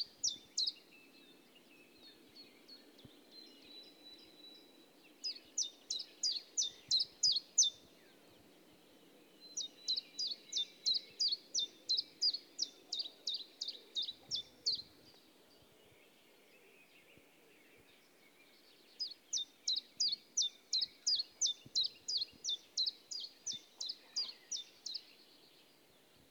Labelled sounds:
Common Chiffchaff (Phylloscopus collybita)
- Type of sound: song